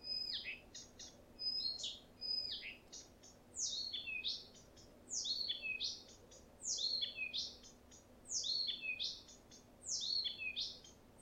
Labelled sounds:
Blyth's Reed Warbler (Acrocephalus dumetorum)
- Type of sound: song